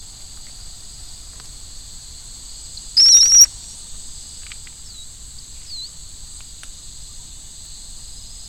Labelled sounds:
Spot-tailed Nightjar (Hydropsalis maculicaudus)
- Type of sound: call?
- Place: Las Choapas, Vera Cruz, Mexico
- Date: 2003-04-06 19:30
- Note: ID certainty 100%. (Archiv. tape 161 side B track 39 seq. D)